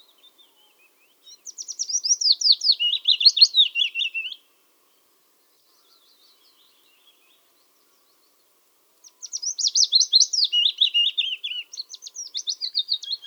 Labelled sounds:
Willow Warbler (Phylloscopus trochilus)
- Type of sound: song